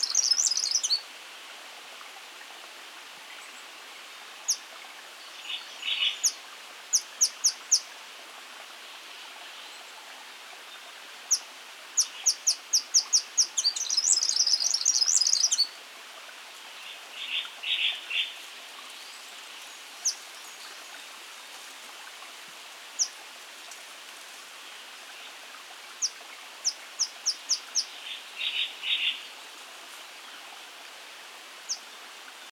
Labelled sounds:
Usambara Double-collared Sunbird (Cinnyris usambaricus)
- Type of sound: song